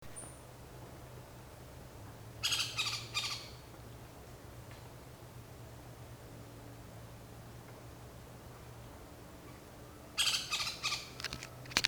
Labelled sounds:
Yucatan Woodpecker (Melanerpes pygmaeus)
- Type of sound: song
- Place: Guanaja, Roland´s Garden Guesthouse, Honduras
- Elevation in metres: 70
- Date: 2016-11-21 11:00